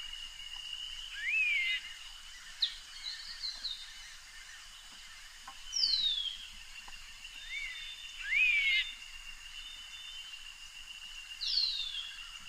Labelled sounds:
Slender-billed Greenbul (Stelgidillas gracilirostris)